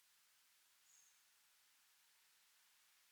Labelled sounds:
Common Blackbird (Turdus merula)
- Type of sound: nocturnal flight call
- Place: Great Britain (near London), Greater London, England, United Kingdom
- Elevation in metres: 70
- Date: 2020-11-28 21:45